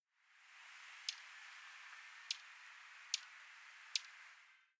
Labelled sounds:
Dusky Warbler (Phylloscopus fuscatus)
- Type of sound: call
- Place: Tangshan Shi, Hebei Sheng, China
- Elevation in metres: 0
- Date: 2018-04-12 17:30